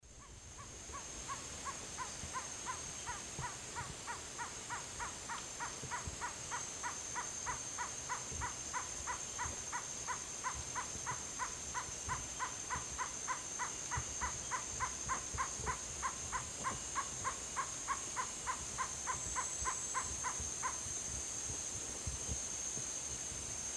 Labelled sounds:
Slaty-tailed Trogon (Trogon massena)
- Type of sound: call
- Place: Pipeline Road, Panama
- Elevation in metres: 70
- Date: 2012-02-28